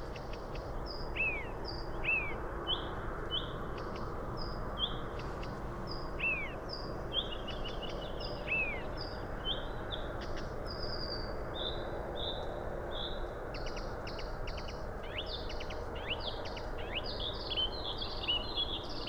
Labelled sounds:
Blyth's Reed Warbler (Acrocephalus dumetorum)
- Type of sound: song